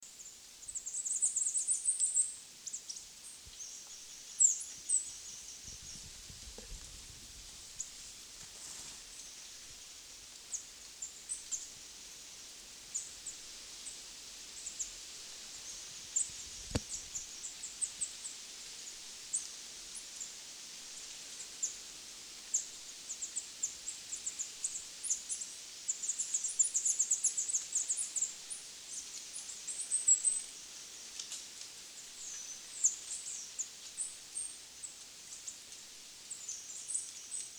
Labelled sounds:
Gilt-edged Tanager (Tangara cyanoventris)
- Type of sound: call
- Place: Parque Natural Municipal das Montanhas de Teresópolis, Teresópolis, RJ, Brazil
- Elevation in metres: 1200
- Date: 2019-08-18 10:57